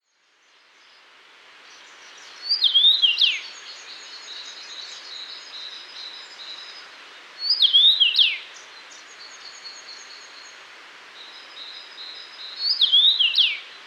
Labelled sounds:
Common Rosefinch (Carpodacus erythrinus)
- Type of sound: song
- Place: Val di Zoldo, Belluno, Veneto, Italy
- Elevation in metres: 850
- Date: 2019-06-16 05:30